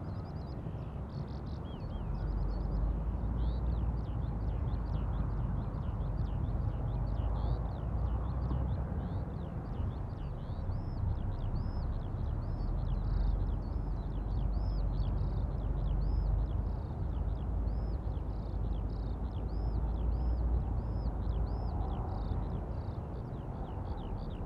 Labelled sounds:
Eurasian Skylark (Alauda arvensis)
- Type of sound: song
- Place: Mykolaiv, Mykolaivs'kyi district, Lviv Oblast, Ukraine
- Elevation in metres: 280
- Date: 2023-04-10 11:00